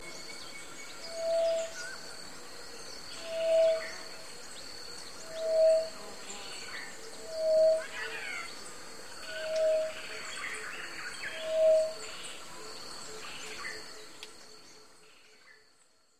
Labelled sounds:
Lowland Sooty Boubou (Laniarius leucorhynchus)
- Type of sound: song
- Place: Mont Tonkoui (lower area), Man, Montagnes District, Ivory Coast
- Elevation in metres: 800
- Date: 2020-01-11 08:30
- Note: Probably same bird as in XC519016